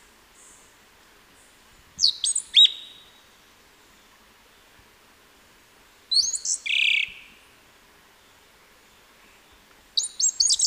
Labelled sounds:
Pale-eyed Thrush (Turdus leucops)
- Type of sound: song